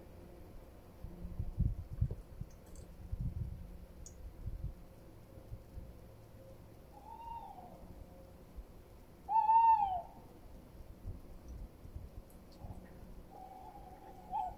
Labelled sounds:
Tawny Owl (Strix aluco)
- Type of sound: call